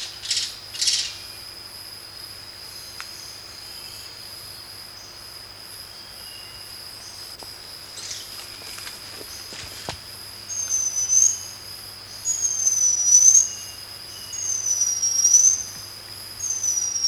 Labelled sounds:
Andean Laniisoma (Laniisoma buckleyi)